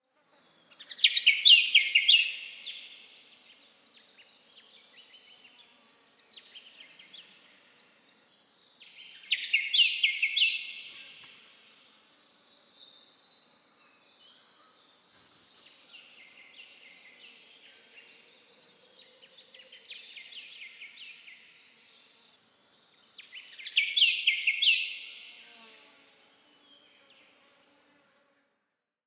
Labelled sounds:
Yellow-faced Honeyeater (Caligavis chrysops)
- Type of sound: song
- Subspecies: chrysops
- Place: Jenolan, New South Wales, Australia
- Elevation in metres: 850
- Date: 2013-11-08 09:30